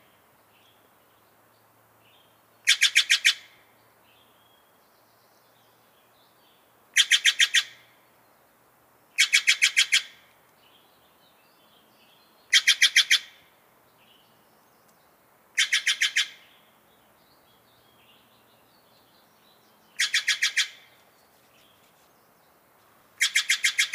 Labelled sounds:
Steller's Jay (Cyanocitta stelleri)
- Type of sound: call